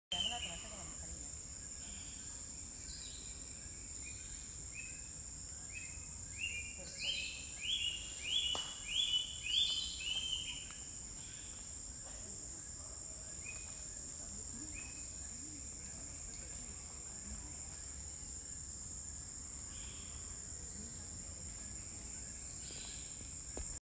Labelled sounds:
Bright-rumped Attila (Attila spadiceus)
- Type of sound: song
- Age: adult
- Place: Pipeline road, Panama
- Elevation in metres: 50
- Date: 2021-03-20 07:53